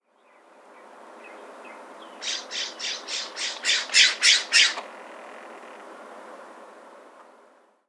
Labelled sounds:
California Scrub Jay (Aphelocoma californica)
- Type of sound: call
- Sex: female, uncertain
- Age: adult
- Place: Templeton, San Luis Obispo County, California, United States
- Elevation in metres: 260
- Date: 2022-07-17 9:59
- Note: A pair of CASJ, one on roof top. Females give the rattle call per Peterson's. Microphone set up on roof through window ceiling vent, left to record remotely. (Sennheiser ME66 shotgun mic, Marantz PMD 661)